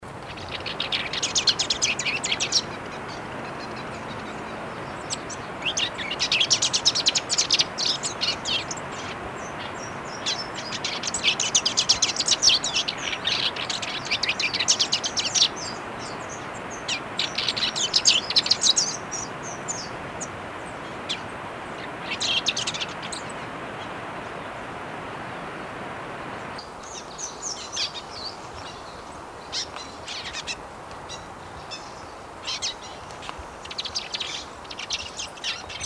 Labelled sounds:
Black-and-white Seedeater (Sporophila luctuosa)
- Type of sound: song
- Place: Zamora-Chinchipe: Reserva Tapichalaca, Ecuador
- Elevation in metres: 2500
- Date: 2005-08-31 08:30